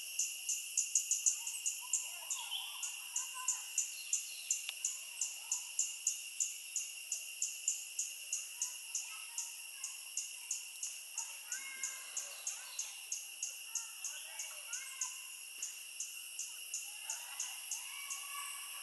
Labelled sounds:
Pale-billed Flowerpecker (Dicaeum erythrorhynchos)
- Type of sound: call